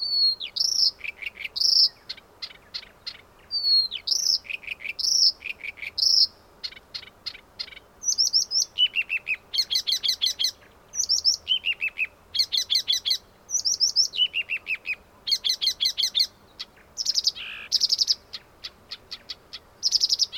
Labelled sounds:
Blyth's Reed Warbler (Acrocephalus dumetorum)
- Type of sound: song